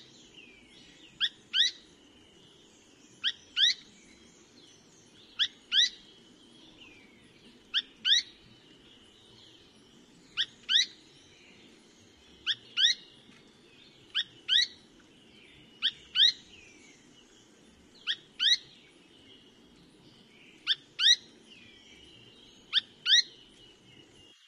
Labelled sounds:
Azara's Spinetail (Synallaxis azarae)
- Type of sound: song